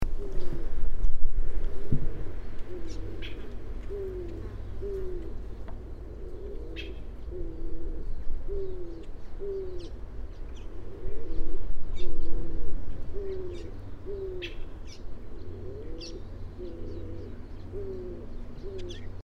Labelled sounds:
Dusky Turtle Dove (Streptopelia lugens)
- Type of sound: song
- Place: Abha, Aseer Province, Saudi Arabia
- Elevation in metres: 2500
- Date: 2022-08-21 09:30